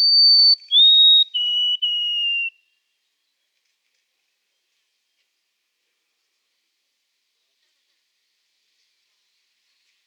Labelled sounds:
White-throated Sparrow (Zonotrichia albicollis)
- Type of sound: song